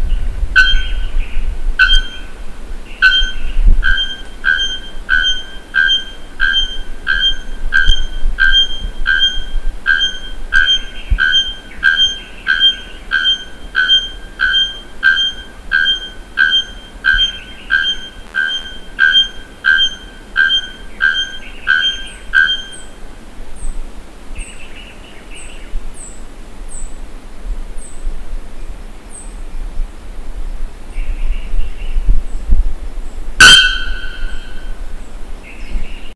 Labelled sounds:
Bare-throated Bellbird (Procnias nudicollis)
- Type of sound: song